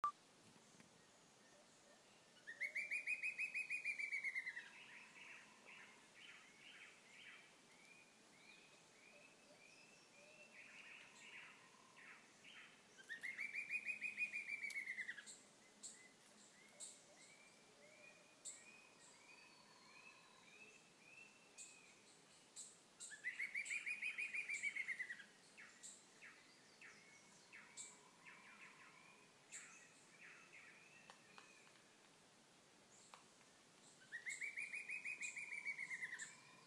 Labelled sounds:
Spot-breasted Antvireo (Dysithamnus stictothorax)
- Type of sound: song
- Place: Sítio Espinheiro Negro, Brazil
- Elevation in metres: 700
- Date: 2017-09-27 09:30